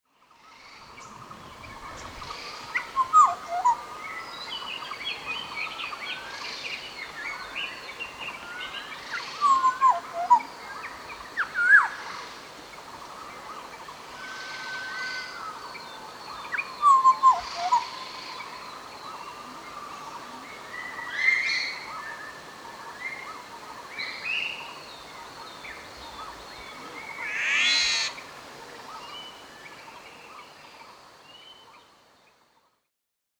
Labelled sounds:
Maroon Oriole (Oriolus traillii)
- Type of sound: song
- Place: Deo Nui San, Vietnam
- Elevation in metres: 1300